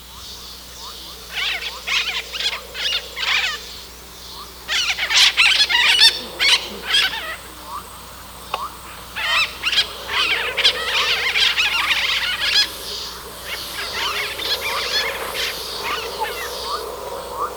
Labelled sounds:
Blue-crowned Parakeet (Thectocercus acuticaudatus)
- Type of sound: flight call
- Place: Caño Orosi, Finca Candalayes, Vereda Candalayes, Trinidad, Casanare, Colombia
- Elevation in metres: 180
- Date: 2012-07-12 11:30
- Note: Bosque galeria.Reference:OHMJPLEA200